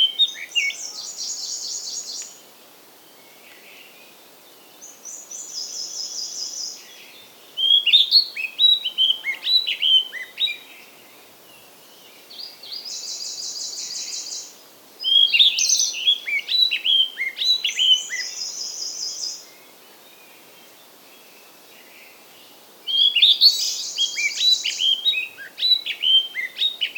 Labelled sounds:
Green-backed Flycatcher (Ficedula elisae)
- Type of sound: song